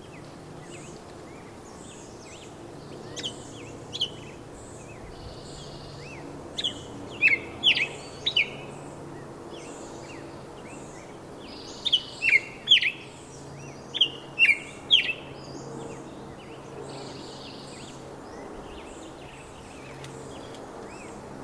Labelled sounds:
Black-headed Grosbeak (Pheucticus melanocephalus)